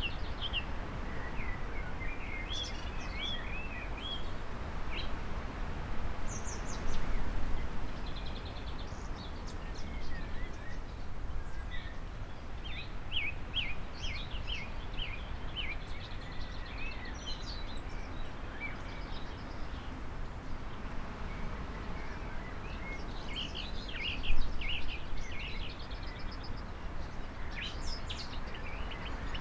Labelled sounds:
Common Blackbird (Turdus merula)